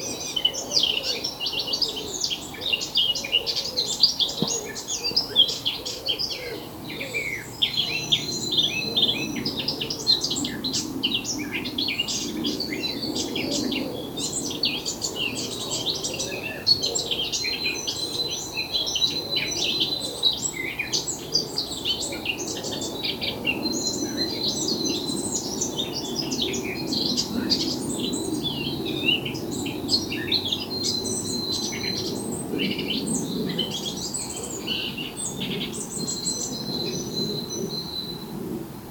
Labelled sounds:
Eurasian Blackcap (Sylvia atricapilla)
- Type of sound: call